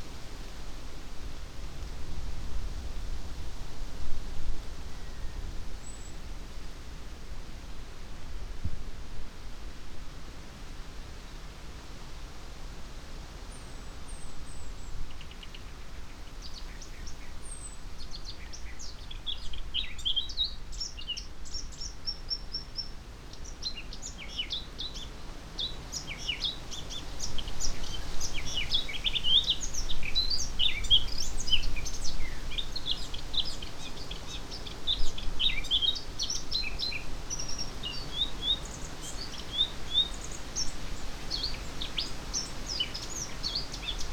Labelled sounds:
Eurasian Blackcap (Sylvia atricapilla)